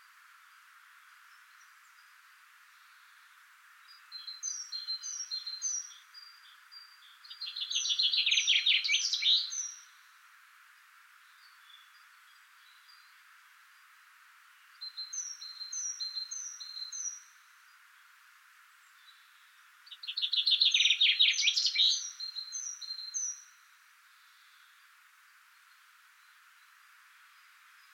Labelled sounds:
Common Chaffinch (Fringilla coelebs)
- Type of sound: song